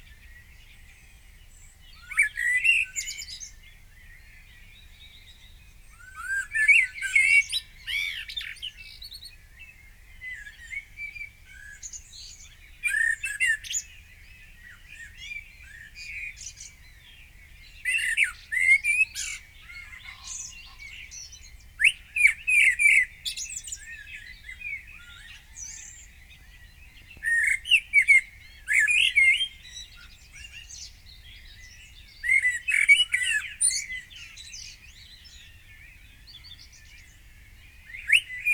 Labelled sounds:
Common Blackbird (Turdus merula)
- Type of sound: song